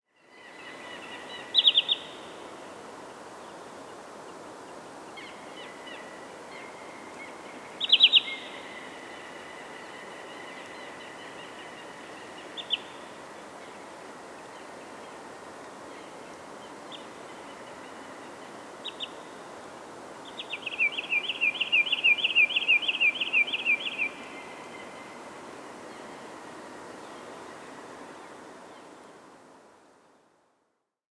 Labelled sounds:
Wood Sandpiper (Tringa glareola)
- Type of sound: call, song
- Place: Storsjödeltat, Ljungdalen Jämtland, Sweden
- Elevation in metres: 550
- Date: 2022-06-02 18:30